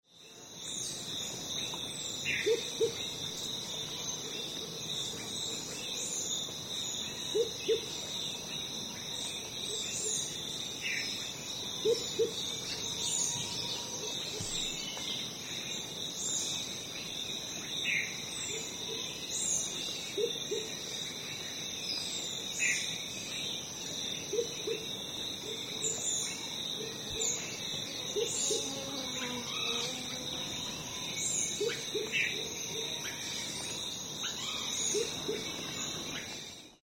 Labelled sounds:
Lesson's Motmot (Momotus lessonii)
- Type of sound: song
- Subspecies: lessonii
- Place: Guatemala Los Tarrales, Guatemala
- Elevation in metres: 800
- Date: 2011-04-17 06:00